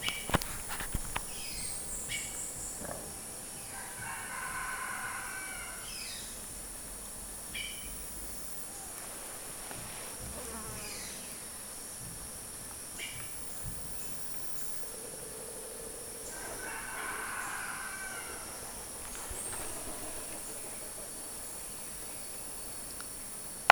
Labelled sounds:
Red Junglefowl (Gallus gallus)
- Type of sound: song
- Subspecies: bankiva
- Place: Sibaliw Research Station Panay, Philippines
- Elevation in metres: 800
- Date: 2017-03-14 09:30